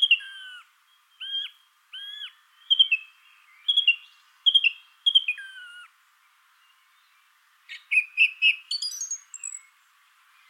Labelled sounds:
Song Thrush (Turdus philomelos)
- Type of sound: song